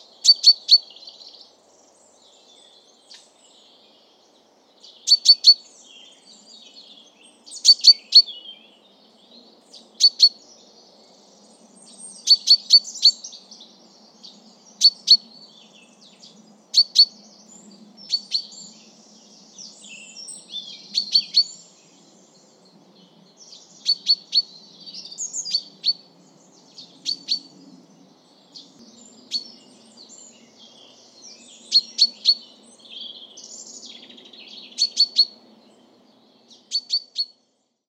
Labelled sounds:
Common Chaffinch (Fringilla coelebs)
- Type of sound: call